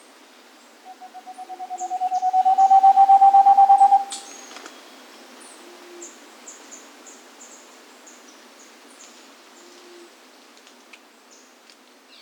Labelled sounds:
Moustached Antpitta (Grallaria alleni)
- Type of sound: song
- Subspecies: andaquiensis
- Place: Tandayapa Bird Lodge, Pichincha, Ecuador
- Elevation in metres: 2000
- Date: 2002-11-24 00:00